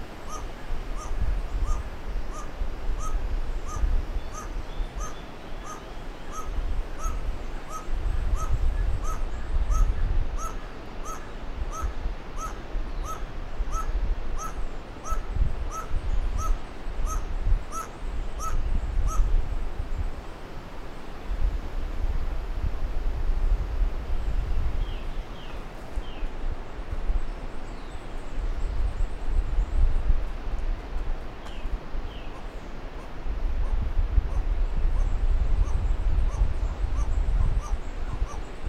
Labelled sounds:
Crimson-rumped Toucanet (Aulacorhynchus haematopygus)
- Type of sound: duet